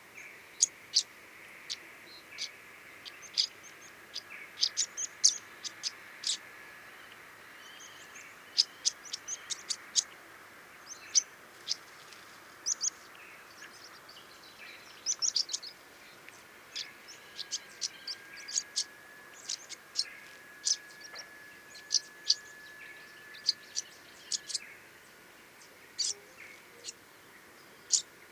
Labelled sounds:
Zitting Cisticola (Cisticola juncidis)
- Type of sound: call